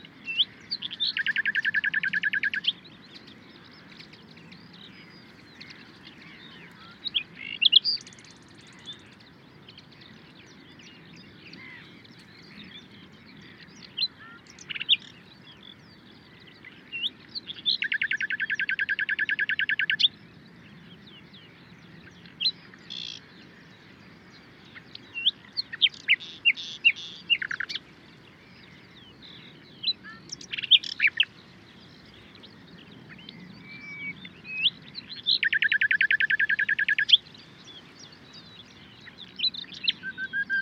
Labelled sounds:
Common Nightingale (Luscinia megarhynchos)
- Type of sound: song
- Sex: male
- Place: Arrondissement d'Abbeville (near Saint-Quentin-en-Tourmont), Somme, Hauts-de-France, France
- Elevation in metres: 10
- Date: 2023-04-24 14:00